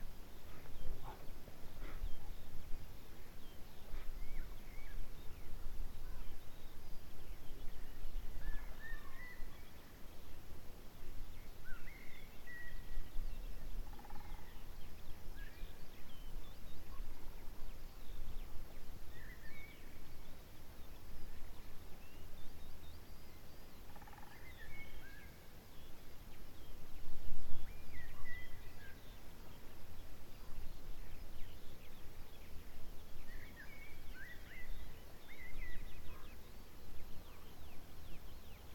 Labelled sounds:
Eurasian Skylark (Alauda arvensis)
- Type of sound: song